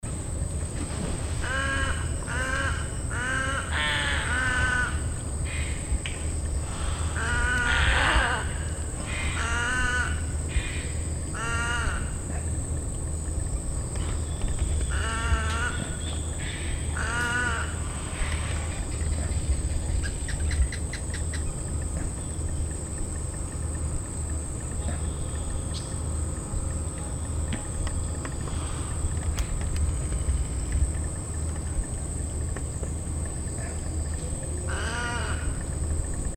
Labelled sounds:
Little Egret (Egretta garzetta)
- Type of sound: call
- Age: adult
- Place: Sungei Buloh Wetland Reserve, Singapore
- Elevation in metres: 10
- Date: 2019-11-04 19:00